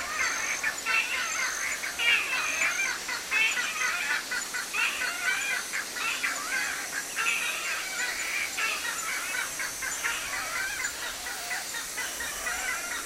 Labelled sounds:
Isabelline Bush-hen (Amaurornis isabellina)
- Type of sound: call